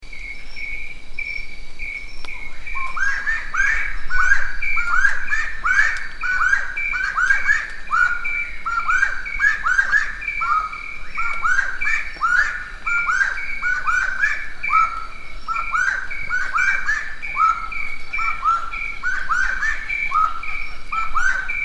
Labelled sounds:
Slaty-breasted Wood Rail (Aramides saracura)
- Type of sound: chorus
- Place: Reserva Ecológica de Guapi Açu (REGUA), RJ, Brazil
- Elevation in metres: 30
- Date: 2014-10-13 04:51
- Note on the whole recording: Eruptive chorus of birds heard from main wetlands trail, given from cattail marsh/woods near Yellow Trail before first light